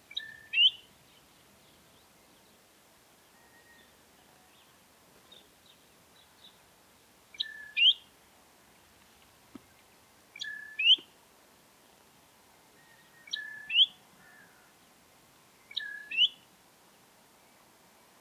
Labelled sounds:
Iberian Grey Shrike (Lanius meridionalis)
- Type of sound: call